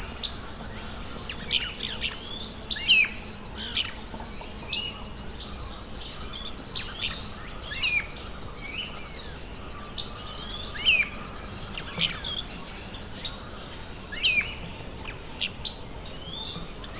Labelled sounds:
Brownish Elaenia (Elaenia pelzelni)
- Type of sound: song
- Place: Isla Riberalta, Beni, BO, Bolivia
- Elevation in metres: 150
- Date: 2005-11-14 06:00
- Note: Certainty: 95%. Habitat: Tessaria (dense, young). Weather: Clear, humid. Perch height: ?m. Distance to observer: ?m. Id-ed by: Voice; not seen. Sex of main vocalizer: ?. Number vocalizing: 1